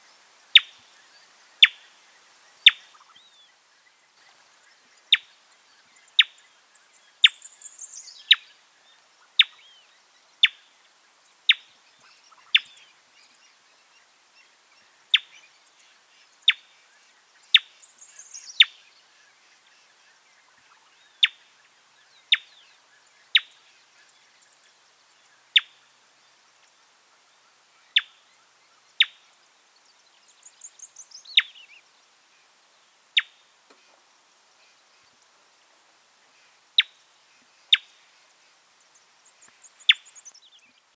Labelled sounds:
Grey Wren-Warbler (Calamonastes simplex)
- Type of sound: song